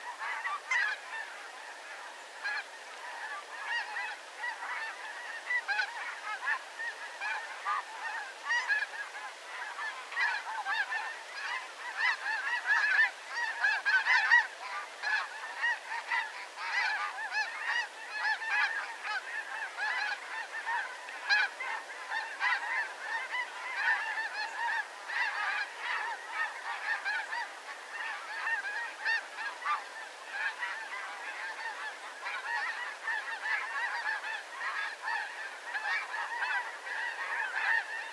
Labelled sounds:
Snow Goose (Anser caerulescens)
- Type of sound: call